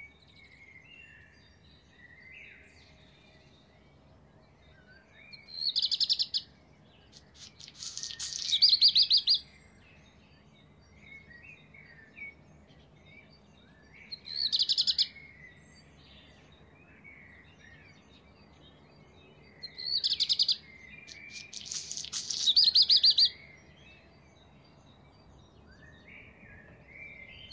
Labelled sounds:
Black Redstart (Phoenicurus ochruros)
- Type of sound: song